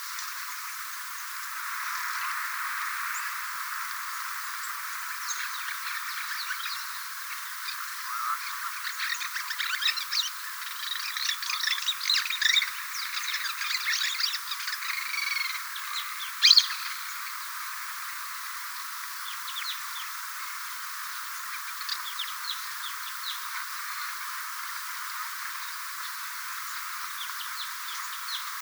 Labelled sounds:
Cliff Parakeet (Myiopsitta luchsi)
- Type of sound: call